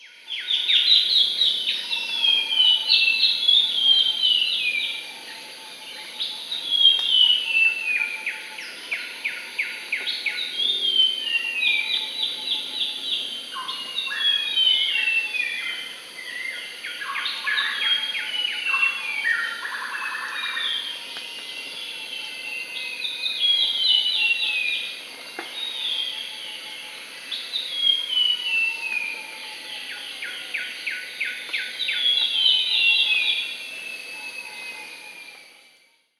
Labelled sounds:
Moustached Babbler (Malacopteron magnirostre)
- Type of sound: call, song
- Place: Trail to Krung Ching Waterfall, Khao Luang National Park, Thailand
- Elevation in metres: 300
- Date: 2016-04-20 08:00